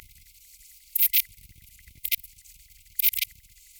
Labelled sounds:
Ephippiger diurnus
- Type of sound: calling song
- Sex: male
- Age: adult
- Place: 12 km NW Lodeve, France
- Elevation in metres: 400
- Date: 1980-09-03 14:45
- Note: Filename: epep8008.wav; light: sun; tape no.: U19/80r